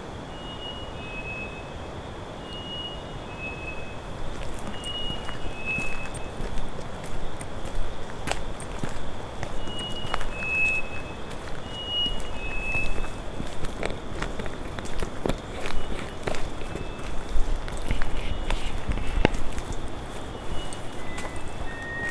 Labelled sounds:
Chestnut-breasted Wren (Cyphorhinus thoracicus)
- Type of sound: song